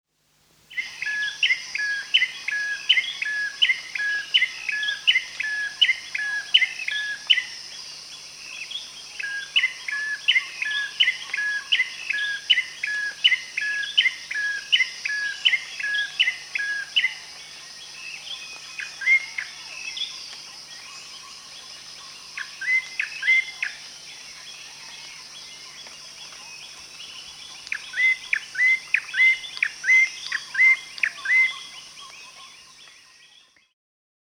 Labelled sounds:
Rufous-tailed Tailorbird (Orthotomus sericeus)
- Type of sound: song
- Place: Malaysia Tawau Hills, Sabah, Borneo, Malaysia
- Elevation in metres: 300